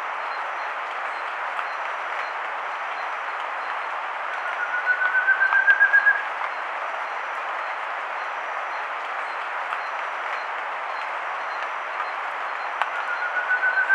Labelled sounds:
Thicket Antpitta (Hylopezus dives)
- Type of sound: song